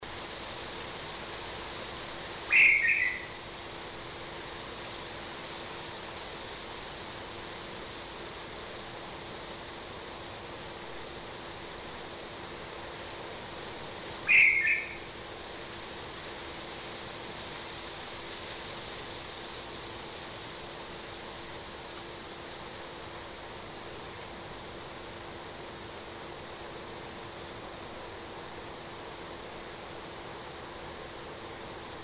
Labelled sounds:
Brown Tinamou (Crypturellus obsoletus)
- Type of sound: call
- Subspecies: ochraceiventris
- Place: Cusco: 'Inca Trail' between Wynnawaynu and Machu Picchu, Peru
- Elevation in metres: 2650
- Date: 1983-07-10